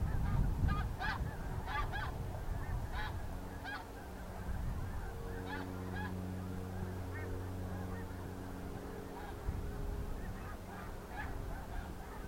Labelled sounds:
Snow Goose (Anser caerulescens)
- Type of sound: flight call